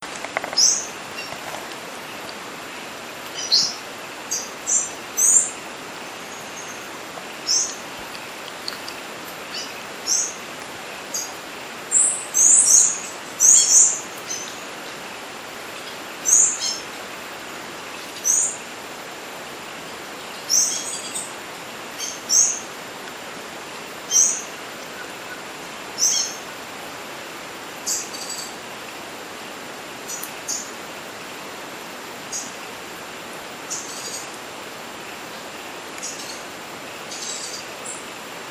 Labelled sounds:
Flame-crested Tanager (Loriotus cristatus)
- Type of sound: call
- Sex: female
- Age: adult
- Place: Taquaral de Goiás, Taquaral de Goiás, Goiás, Brazil
- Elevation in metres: 750
- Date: 2022-04-14 10:53